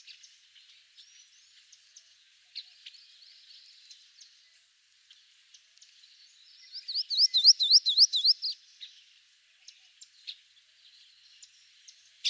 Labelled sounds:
Cinnamon-rumped Seedeater (Sporophila torqueola)
- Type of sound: song